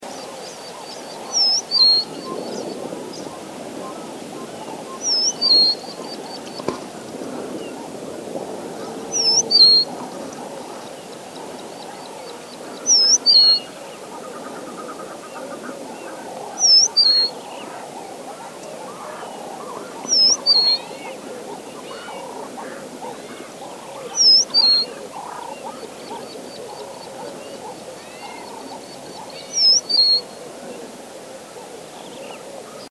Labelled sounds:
Rufous-naped Lark (Mirafra africana)
- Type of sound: song
- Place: Korannberg, Excelsoir, Free State, South Africa
- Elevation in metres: 1500
- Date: 2011-10-21 05:30
- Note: Bird singing nearby from perch